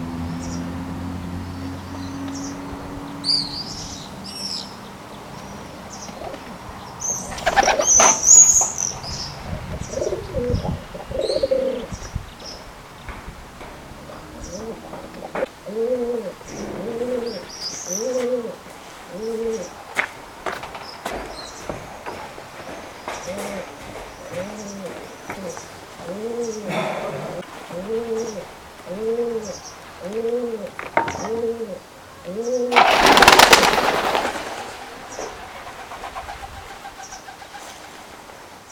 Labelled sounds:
Rock Dove (Columba livia)